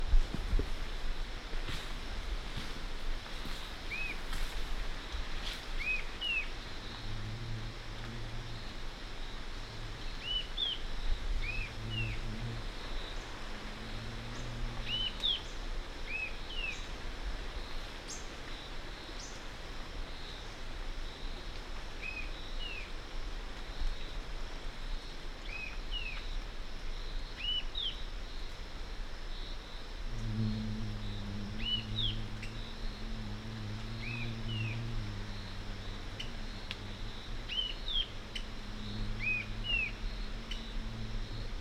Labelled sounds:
Peruvian Warbling Antbird (Hypocnemis peruviana)
- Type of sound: call
- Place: North of Los Indios, Federico Roman, Pando Department, Bolivia
- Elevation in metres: 150
- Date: 2021-08-27 07:23
- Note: I think very soft contact calls from Peruvian Warbling-Antbird (Hypocnemis peruviana)